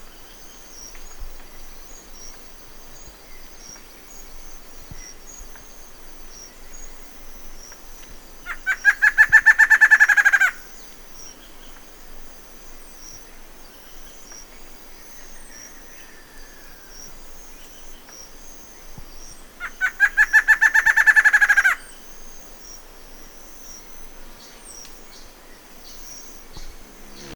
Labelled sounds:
Chestnut-backed Antshrike (Thamnophilus palliatus)
- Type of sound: canto